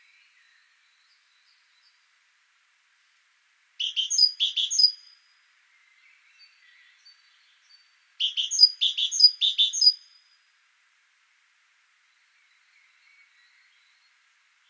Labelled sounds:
Great Tit (Parus major)